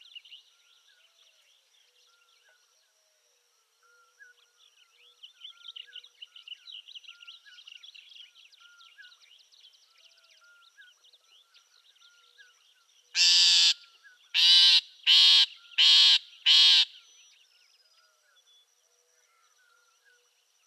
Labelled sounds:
Loggerhead Shrike (Lanius ludovicianus)
- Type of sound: dawn calling